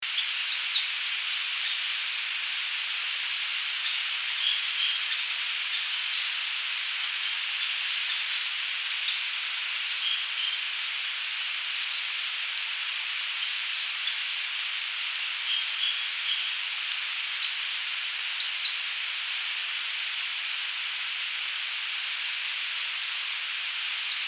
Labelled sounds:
Northern Tufted Flycatcher (Mitrephanes phaeocercus)
- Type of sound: call
- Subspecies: aurantiiventris
- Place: Tapanti National Park, Provincia de Cartago, Costa Rica
- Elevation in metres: 1500
- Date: 2016-12-07 06:56